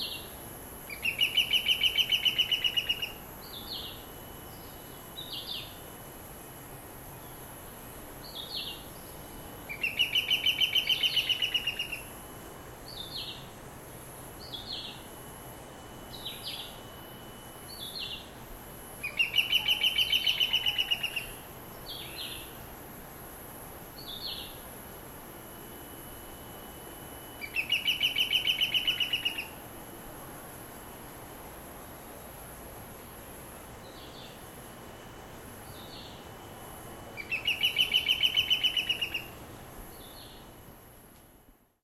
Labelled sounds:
Dusky Antbird (Cercomacroides tyrannina)
- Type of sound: song